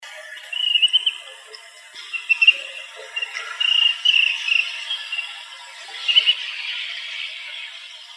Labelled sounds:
Lesser Sand Plover (Charadrius mongolus)
- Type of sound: call
- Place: Morjim Beach, North Goa, Goa, India
- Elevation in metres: 0
- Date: 2014-10-05 11:30